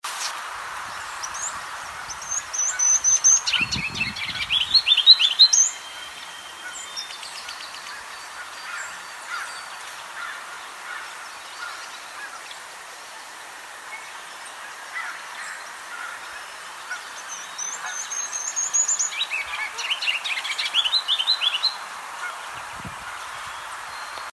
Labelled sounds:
Ruby-crowned Kinglet (Corthylio calendula)
- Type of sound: song
- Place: Tama (near Burlington), Des Moines, Iowa, United States
- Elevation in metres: 220
- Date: 2017-04-21 09:30
- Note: About 10ft from me in dense shrubs on edge of deciduous forest. Amplified and high pass filter with Audacity